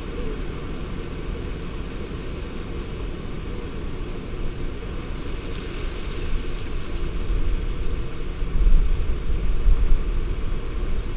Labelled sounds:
Spotted Flycatcher (Muscicapa striata)